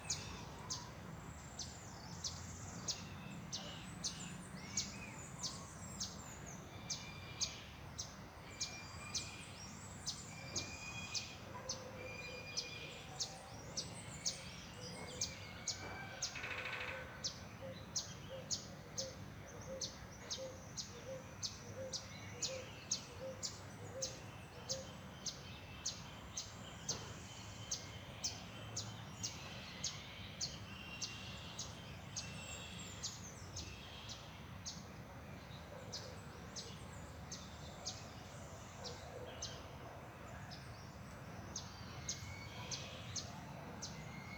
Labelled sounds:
Mangrove Warbler (Setophaga petechia)
- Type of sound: call
- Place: Parque de Multicentro, Cali, Valle del Cauca, Colombia
- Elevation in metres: 1000
- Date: 2020-04-02 08:00